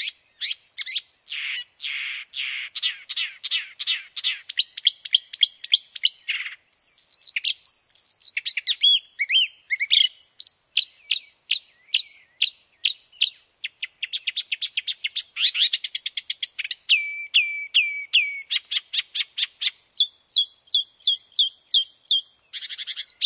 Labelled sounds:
Marsh Warbler (Acrocephalus palustris)